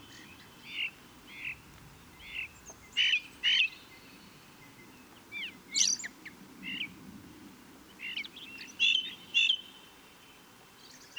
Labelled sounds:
Ring Ouzel (Turdus torquatus)
- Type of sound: song